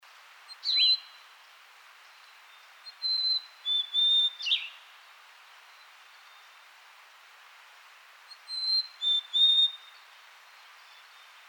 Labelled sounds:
Mountain Chickadee (Poecile gambeli)
- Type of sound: song
- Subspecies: baileyae
- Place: Bridalveil Creek Campground, Yosemite National Park, California, United States
- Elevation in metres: 2100
- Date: 1995-07-05
- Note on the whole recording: P. g. abbreviatus of Grinnell & Miller